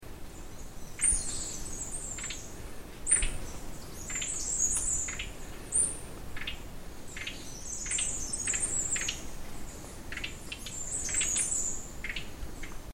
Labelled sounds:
Grey-breasted Wood Wren (Henicorhina leucophrys)
- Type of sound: call
- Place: San Isidro lodge, Napo, Ecuador
- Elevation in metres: 2200
- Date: 2012-12-25 13:30